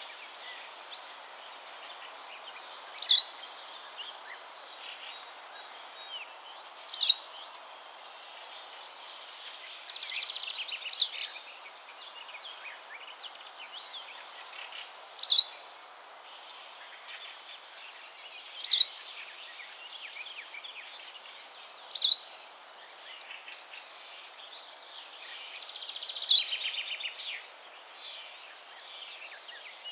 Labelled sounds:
White Wagtail (Motacilla alba)
- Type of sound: song